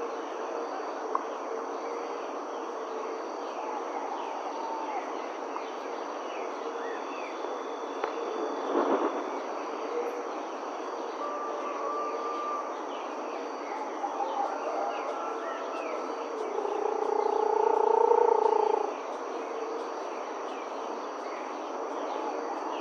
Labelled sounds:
West Peruvian Screech Owl (Megascops roboratus)
- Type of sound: song